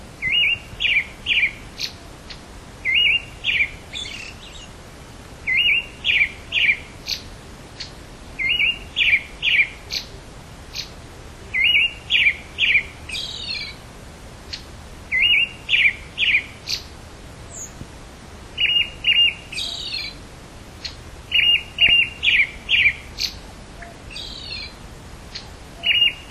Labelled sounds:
Brown-headed Thrush (Turdus chrysolaus)
- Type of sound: song
- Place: Shikotan, Russian Federation
- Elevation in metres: 20
- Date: 2013-05-29 06:00